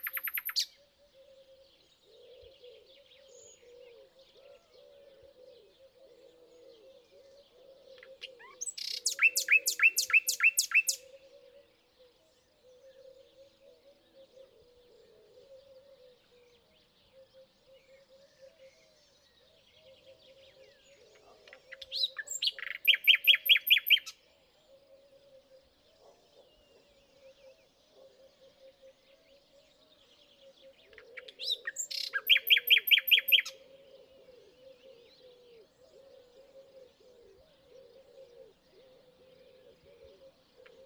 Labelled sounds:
Common Nightingale (Luscinia megarhynchos)
- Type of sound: song